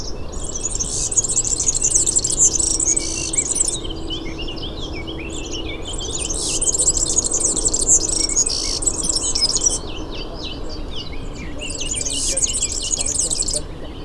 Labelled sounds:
European Serin (Serinus serinus)
- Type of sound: song
- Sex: male
- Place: Agos-Vidalos, Hautes-Pyrénées, Languedoc-Roussillon Midi-Pyrénées, France
- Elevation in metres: 500
- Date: 2016-06-09 08:30
- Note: Recorded with Tascam DR05 and amplified parabole Wildtronics, mono model - Normalized with Audacity - Habitat : shrubs. During a training in ornithology in Pyrenean mountains